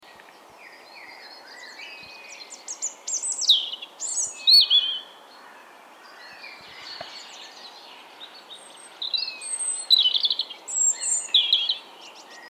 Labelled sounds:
European Robin (Erithacus rubecula)
- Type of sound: song
- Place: Dwingelderveld, Drenthe, Netherlands
- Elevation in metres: 5
- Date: 2009-03-31